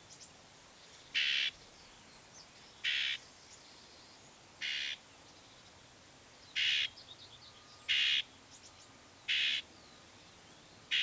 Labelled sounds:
Common Whitethroat (Curruca communis)